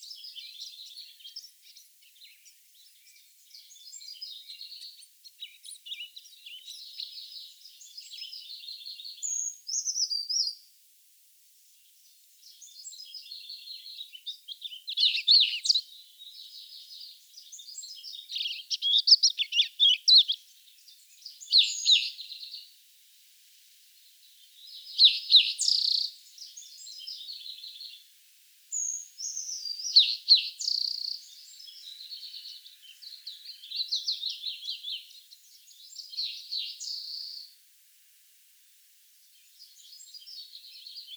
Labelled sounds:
Brown Creeper (Certhia americana)
- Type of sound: song